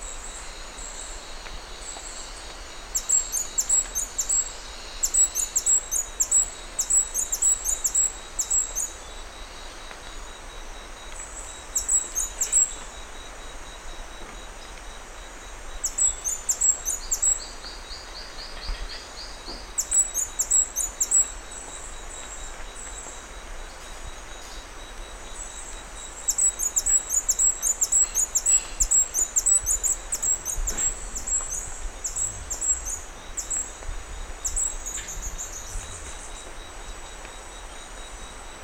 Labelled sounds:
Charming Hummingbird (Polyerata decora)
- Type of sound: song